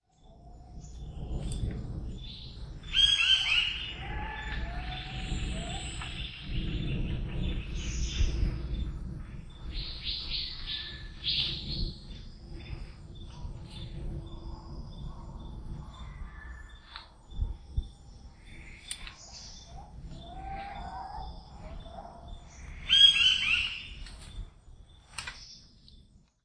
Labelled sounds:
Crimson-winged Woodpecker (Picus puniceus)
- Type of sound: song
- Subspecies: observandus
- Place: Johor, Panti Forest Reserve, Malaysia
- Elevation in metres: 30
- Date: 2014-01-18 09:00